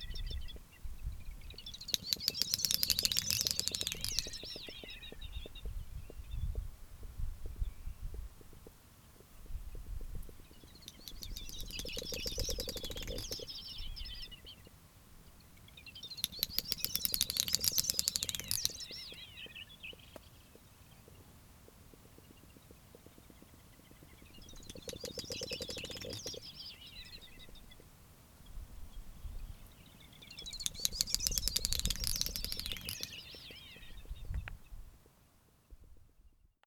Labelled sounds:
Great Snipe (Gallinago media)
- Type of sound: song